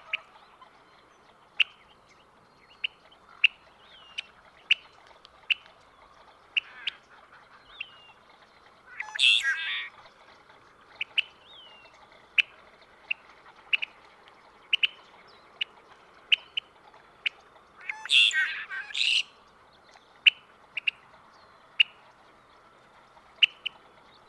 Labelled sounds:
Red-winged Blackbird (Agelaius phoeniceus)